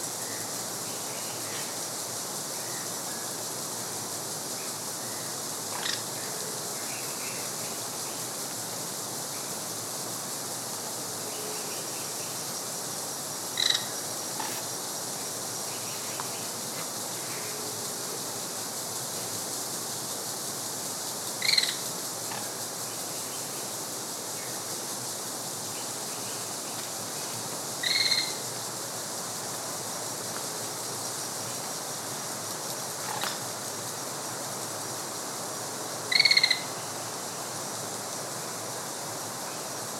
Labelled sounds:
Eye-ringed Tody-Tyrant (Hemitriccus orbitatus)
- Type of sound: song